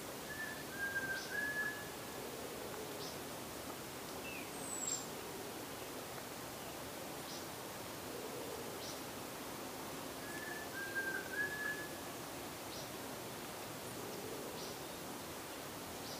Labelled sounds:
Chestnut-crowned Antpitta (Grallaria ruficapilla)
- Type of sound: song
- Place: La Esmeralda (Manizales, Caldas), Colombia
- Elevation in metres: 2160
- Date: 2023-12-07 09:31